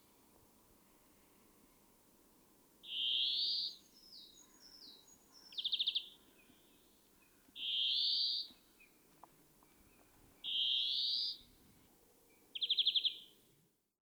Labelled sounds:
European Greenfinch (Chloris chloris)
- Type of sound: song